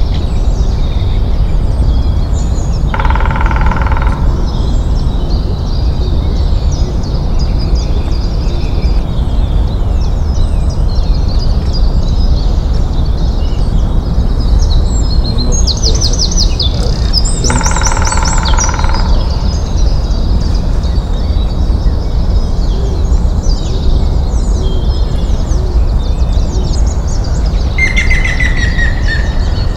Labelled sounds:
Grey-headed Woodpecker (Picus canus)